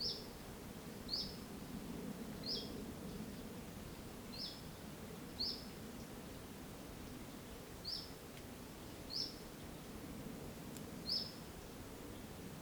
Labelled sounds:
Common Chiffchaff (Phylloscopus collybita)
- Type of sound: call